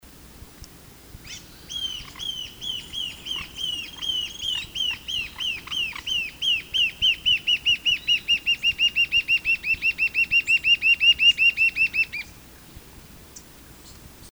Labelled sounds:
Sibilant Sirystes (Sirystes sibilator)
- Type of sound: song
- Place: Boa Nova wet forest, Bahia, Brazil
- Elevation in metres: 800
- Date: 1999-05-11 07:10